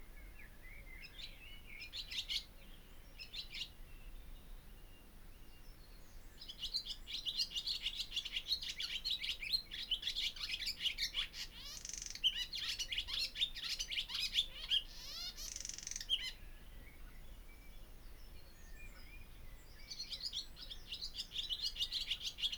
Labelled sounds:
Barn Swallow (Hirundo rustica)
- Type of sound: song